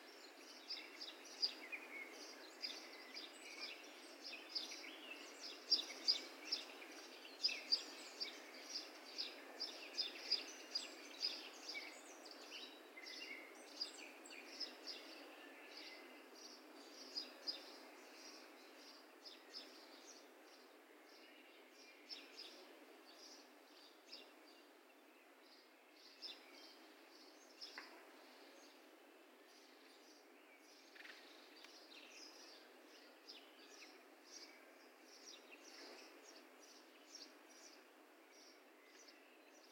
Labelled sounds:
House Sparrow (Passer domesticus)